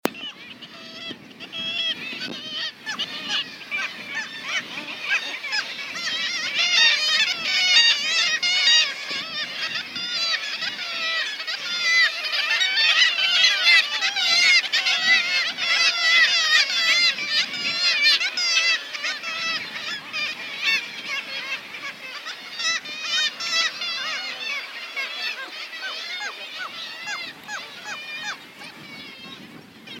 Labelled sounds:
Black-legged Kittiwake (Rissa tridactyla)
- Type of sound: call
- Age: adult
- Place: Bempton Cliffs (near Bempton), East Riding of Yorkshire, England, United Kingdom
- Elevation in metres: 100
- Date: 2018-05-15 16:00
- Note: Sounds from the colony. Editing: High-pass filter, some amplification. Recorder: Olympus WS-822 Microphone: Audio-Technica ATR 6550 shotgun